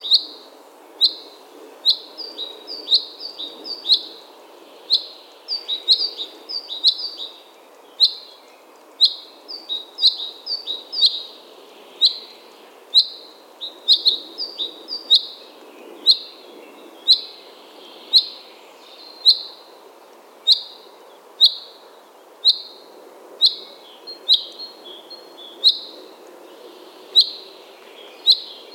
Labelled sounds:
Common Chaffinch (Fringilla coelebs)
- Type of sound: alarm call
- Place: Augsburg, Haunstetten-Ost, Siebentischwald, Germany
- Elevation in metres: 500
- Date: 2014-05-10 08:00